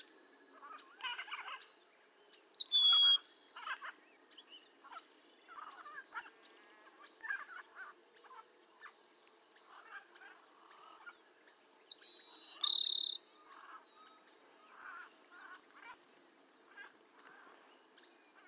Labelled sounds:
Grassland Sparrow (Ammodramus humeralis)
- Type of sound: song